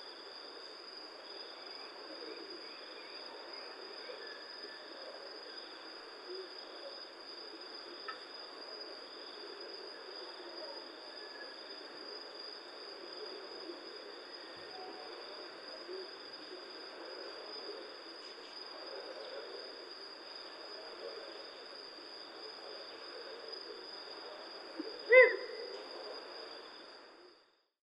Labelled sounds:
Greyish Eagle-Owl (Bubo cinerascens)
- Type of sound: call